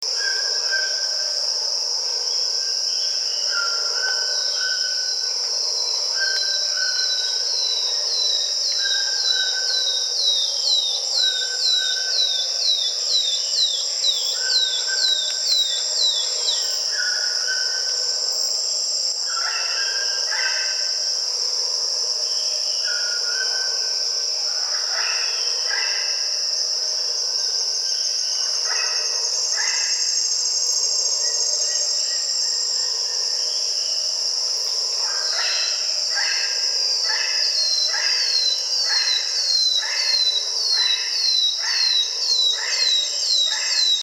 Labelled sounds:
Rufous-bellied Antwren (Isleria guttata)
- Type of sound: song
- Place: Presidente Figueiredo, Amazonas, Brazil
- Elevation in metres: 40
- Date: 2011-12-13 08:30